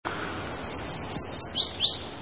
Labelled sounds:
Prothonotary Warbler (Protonotaria citrea)
- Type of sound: song
- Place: Hawkins Road, Burlington County, NJ, United States
- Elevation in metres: 15
- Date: 2005-04-11
- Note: About 10% of the population have a two-noted song where the note changes for the last 1-3 notes as this one where the last two notes differ